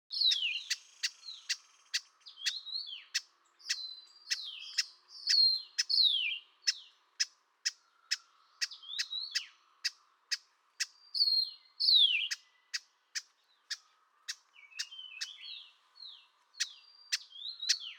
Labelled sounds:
Taiwan Bush Warbler (Locustella alishanensis)
- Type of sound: call
- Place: Xiding Eryanping Trail, Fanlu Township, Chiayi County, Taiwan
- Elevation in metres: 1300
- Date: 2018-03-21 09:56
- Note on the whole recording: Around 3m away. Called after play it's call recorded several mins ago. Tascam DR100 MKIII + Telinga Stereo MKII + 22" Parabola